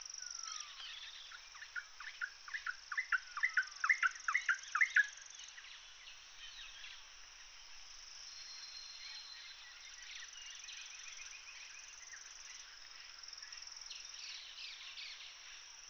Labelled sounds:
Sclater's Wren (Campylorhynchus humilis)
- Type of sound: song
- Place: Benito Juarez Park (near San Pedro Huamelula), San Pedro Huamelula, Oaxaca, Mexico
- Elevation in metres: 80
- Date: 2013-07-31 14:51